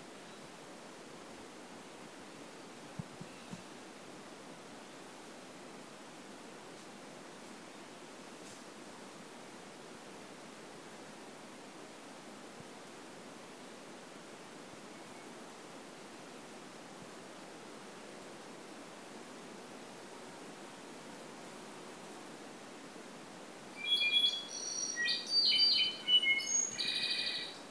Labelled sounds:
Slate-colored Solitaire (Myadestes unicolor)
- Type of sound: song